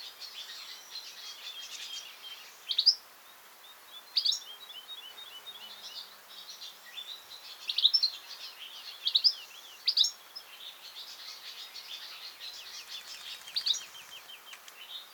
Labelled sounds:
European Goldfinch (Carduelis carduelis)